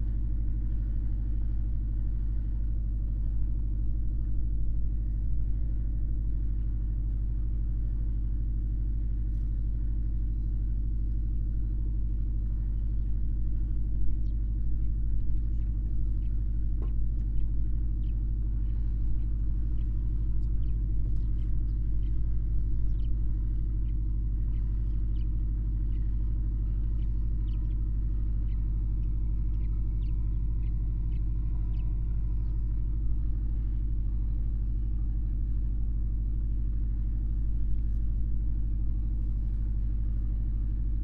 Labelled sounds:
Desert Sparrow (Passer simplex)
- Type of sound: call